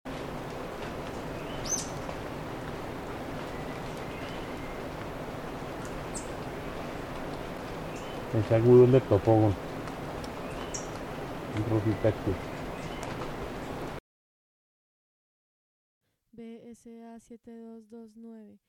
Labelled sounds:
Rufous-breasted Flycatcher (Leptopogon rufipectus)
- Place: PNN Cueva de los Guácharos, Colombia
- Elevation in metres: 1810
- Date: 2000-01-11